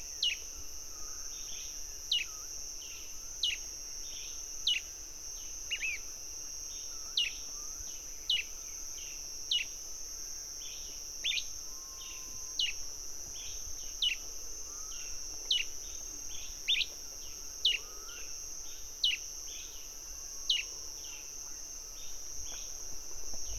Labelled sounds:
Bran-colored Flycatcher (Myiophobus fasciatus)
- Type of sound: song